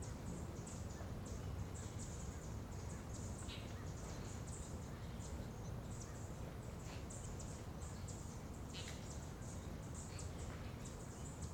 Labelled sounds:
Masked Tityra (Tityra semifasciata)
- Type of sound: call
- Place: Ecoparque El Espino, La Libertad, El Salvador
- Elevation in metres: 1100
- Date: 2016-12-26 08:15